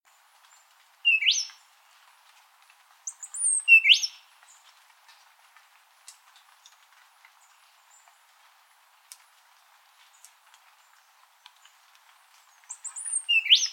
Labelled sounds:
Grey-breasted Wood Wren (Henicorhina leucophrys)
- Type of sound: song
- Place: Cabanas San Isidro, Cosanga Valley, Ecuador
- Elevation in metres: 2000
- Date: 2017-09-17 17:00